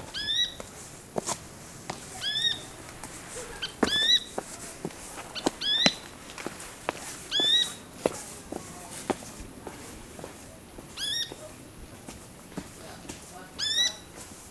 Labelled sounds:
Rufous Spinetail (Synallaxis unirufa)
- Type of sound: song